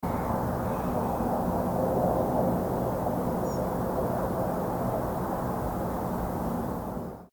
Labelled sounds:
European Pied Flycatcher (Ficedula hypoleuca)
- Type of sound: nocturnal flight call
- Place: Pihlajamäki, Helsinki, Uusimaa, Finland
- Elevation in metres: 40
- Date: 2020-08-27 01:31